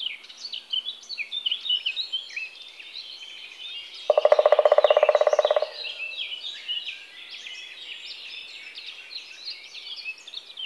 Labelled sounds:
Black Woodpecker (Dryocopus martius)